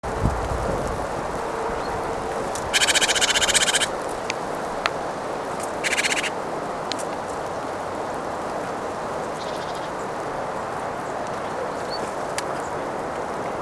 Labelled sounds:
Great Tit (Parus major)
- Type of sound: call, irritation
- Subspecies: major
- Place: Cheboksary, gorod Cheboksary, Chuvashia Republic, Russian Federation
- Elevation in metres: 150
- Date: 2015-01-05 12:00